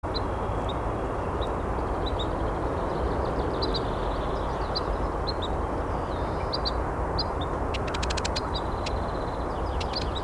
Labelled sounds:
Eurasian Siskin (Spinus spinus)
- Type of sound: call
- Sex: female
- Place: Cheboksary, Gorod Cheboksary, Chuvashia, Russian Federation
- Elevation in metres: 190
- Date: 2018-05-10 08:30